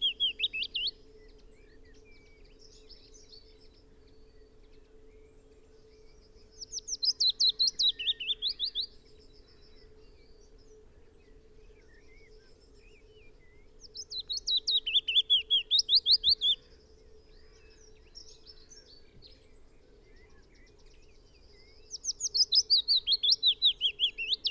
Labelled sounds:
Willow Warbler (Phylloscopus trochilus)
- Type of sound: song